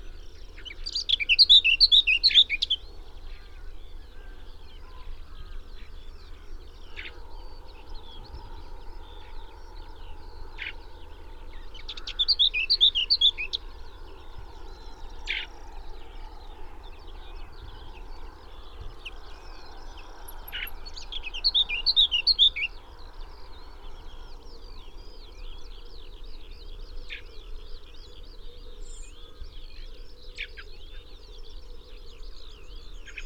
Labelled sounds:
Lesser Whitethroat (Curruca curruca)
- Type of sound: song